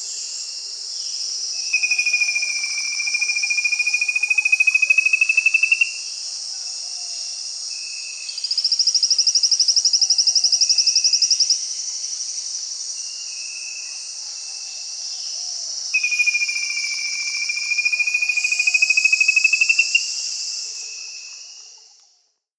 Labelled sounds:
Rufous-capped Antthrush (Formicarius colma)
- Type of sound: song